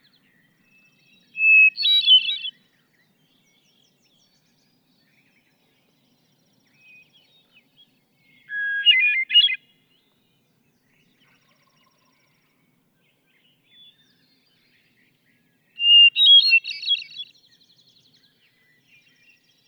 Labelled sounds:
Hermit Thrush (Catharus guttatus)
- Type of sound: song